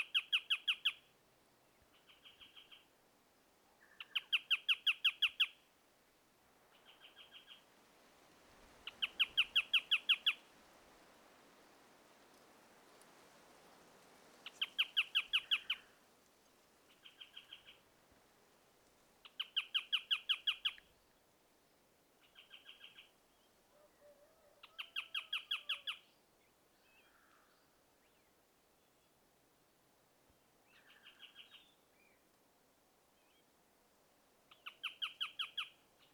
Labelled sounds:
Ochre-flanked Tapaculo (Eugralla paradoxa)
- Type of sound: song